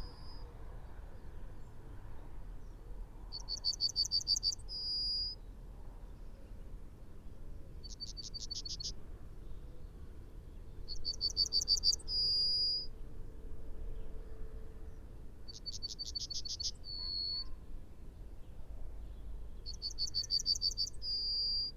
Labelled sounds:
Yellowhammer (Emberiza citrinella)